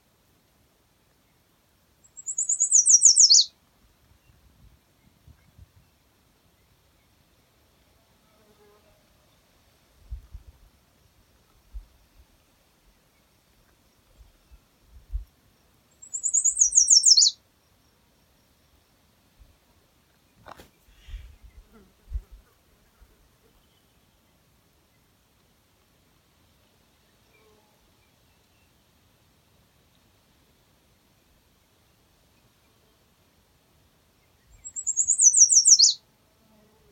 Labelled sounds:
American Yellow Warbler (Setophaga aestiva)
- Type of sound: song
- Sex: male
- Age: adult
- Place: Harvey Place, Owyhee County, Idaho, United States
- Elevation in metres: 1800
- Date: 2021-05-25 05:30
- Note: Mostly dry sagebrush habitat around, but Jack's creek reservoir just below is a nice little wet area. The cliffs above is where this YEWA was found. Was perched in cliffrose